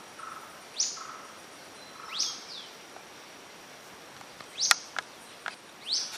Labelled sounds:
Olivaceous Woodcreeper (Sittasomus griseicapillus)
- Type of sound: call, song
- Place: Irani, Santa Catarina, Brazil
- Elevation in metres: 1000
- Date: 2014-01-18 16:00